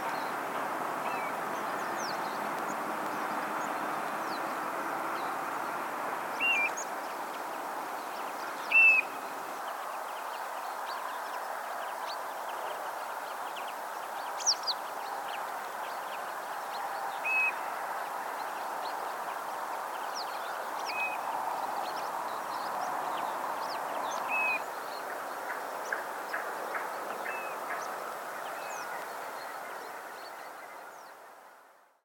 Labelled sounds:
European Golden Plover (Pluvialis apricaria)
- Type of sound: flight call